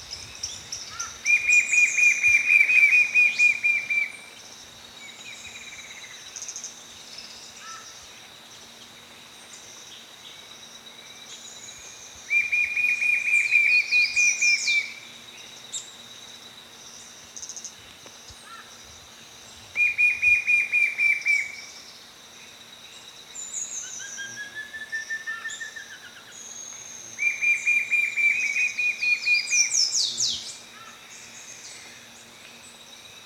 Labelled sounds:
White-shouldered Fire-eye (Pyriglena leucoptera)
- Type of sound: song